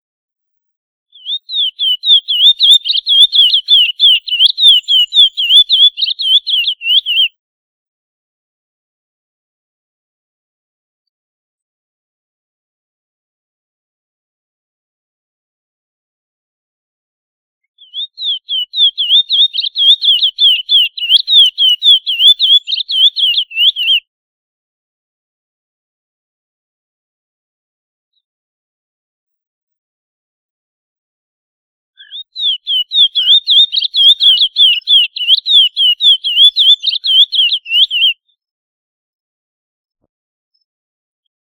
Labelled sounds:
Chestnut-bellied Seed Finch (Sporophila angolensis)
- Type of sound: song
- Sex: male
- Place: Pirajuí, Pirajuí, São Paulo, Brazil
- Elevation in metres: 460
- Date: 2015-09-23 08:52
- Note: I consider this the my best recording of bird. In Brazil, the scientific name was changed to Sporophila angolensis